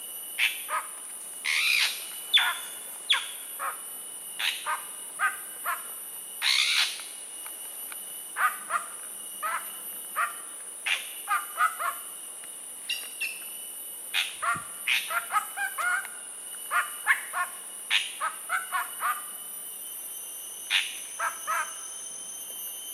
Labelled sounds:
Greater Racket-tailed Drongo (Dicrurus paradiseus)
- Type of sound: call, song
- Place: Riau Archipelago (coordinates not specific), Indonesia
- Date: 2019-11-18 14:06